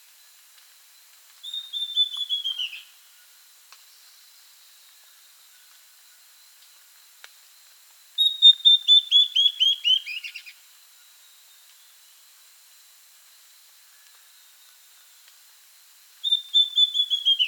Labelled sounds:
Southern Chestnut-tailed Antbird (Sciaphylax hemimelaena)